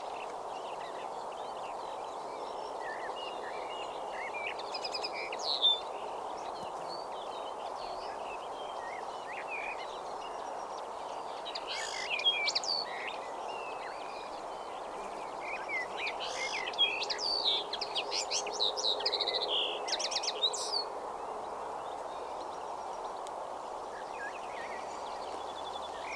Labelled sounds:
Common Linnet (Linaria cannabina)
- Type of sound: song